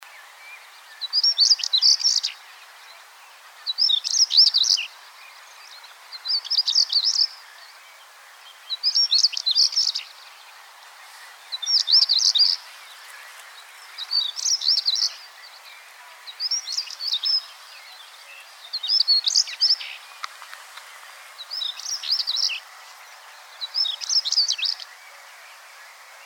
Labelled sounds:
European Stonechat (Saxicola rubicola)
- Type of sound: song
- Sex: male
- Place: Trzebież, Western Pomerania, Poland
- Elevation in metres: 0
- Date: 2022-05-19 04:30